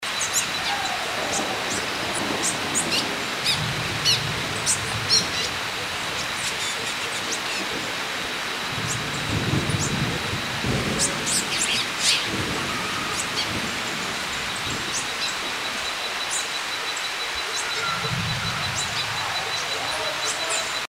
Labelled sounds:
Bay-headed Tanager (Tangara gyrola)
- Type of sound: call
- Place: Estación Biológica Las Cruces, San Vito de Coto Brus, Puntarenas, Costa Rica
- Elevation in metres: 100
- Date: 2012-07-05
- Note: foraging at eye level in a fruiting tree from the second floor balcony